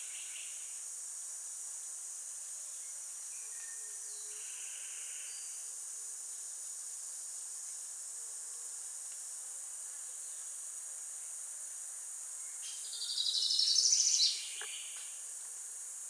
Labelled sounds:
Tropical Parula (Setophaga pitiayumi)
- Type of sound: song